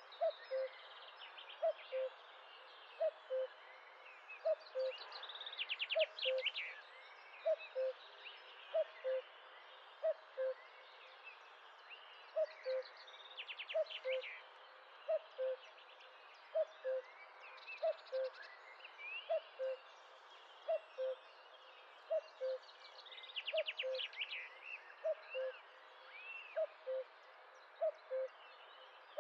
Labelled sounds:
Common Cuckoo (Cuculus canorus)
- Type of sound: song